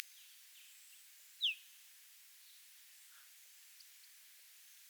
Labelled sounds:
Elegant Euphonia (Chlorophonia elegantissima)
- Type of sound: call
- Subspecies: elegantissima
- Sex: male
- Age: adult
- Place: Parque las maravillas, Ciudad de México, Mexico
- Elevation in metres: 3000
- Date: 2020-09-05 08:00
- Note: Mic parabólico MA1Len 13" en TASCAM dr-40X